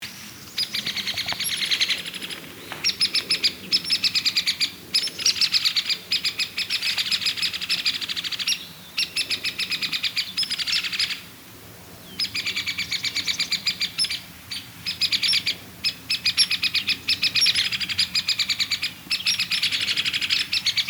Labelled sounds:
Hairy Woodpecker (Leuconotopicus villosus)
- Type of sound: call
- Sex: female, male
- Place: Markleeville, Alpine County, California, United States
- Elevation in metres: 1900
- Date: 2018-06-18 06:00
- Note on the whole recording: A pair hopping around in the tops of pines and following each other from tree to tree. DIdn't seem to be any predators that they were alarming at so perhaps this was some sort of courtship activity. About 100ft away in limber pine forest